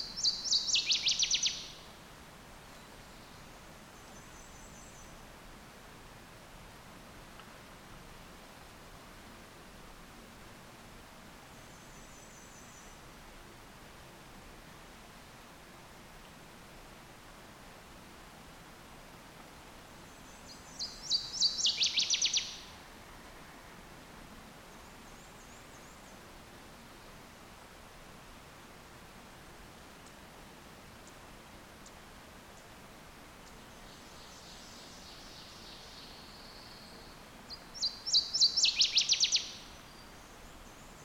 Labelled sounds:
Northern Waterthrush (Parkesia noveboracensis)
- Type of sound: song